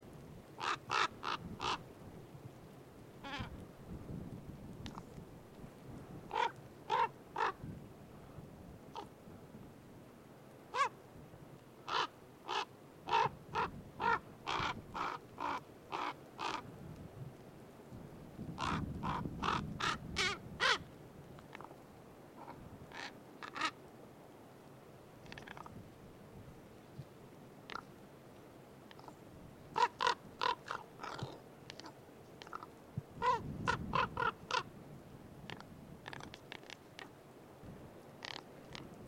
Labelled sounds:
Northern Raven (Corvus corax)
- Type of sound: call
- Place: Otterswick, Yell, Shetland, United Kingdom
- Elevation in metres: 50
- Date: 2010-10-06